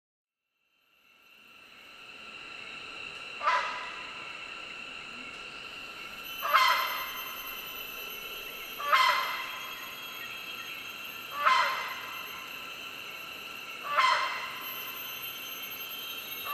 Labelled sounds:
Rhinoceros Hornbill (Buceros rhinoceros)
- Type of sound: call
- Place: Fraser's Hill, Pahang, Malaysia
- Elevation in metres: 1200
- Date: 2012-10-09 08:00